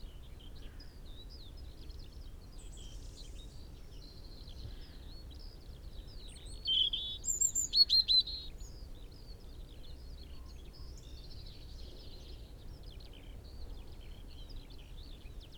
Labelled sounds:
European Robin (Erithacus rubecula)
- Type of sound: song